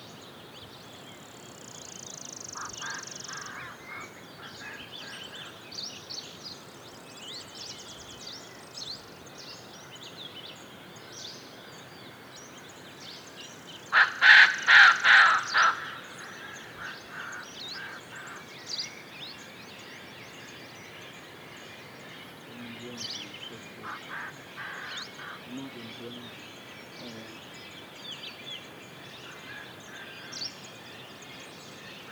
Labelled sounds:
Koklass Pheasant (Pucrasia macrolopha)
- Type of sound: song